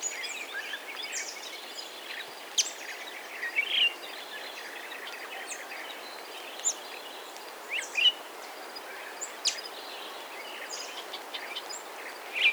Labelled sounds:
Violet-backed Starling (Cinnyricinclus leucogaster)
- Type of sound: call, song
- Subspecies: verreauxi
- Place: Malawi - Luwawa Forest Lodge area, Mzimba, Northern Region, Malawi
- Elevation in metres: 1600
- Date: 2015-11-29 07:53
- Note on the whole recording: Calling starts at c 55s